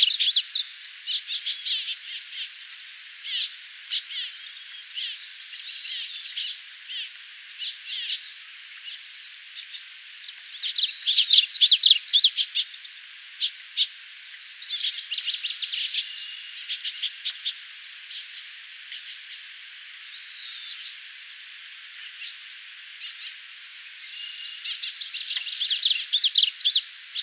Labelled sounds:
Common Yellowthroat (Geothlypis trichas)
- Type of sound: song